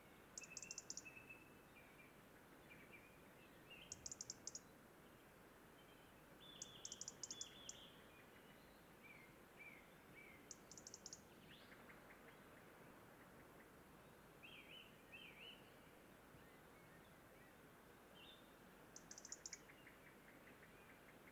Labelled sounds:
European Robin (Erithacus rubecula)
- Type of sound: call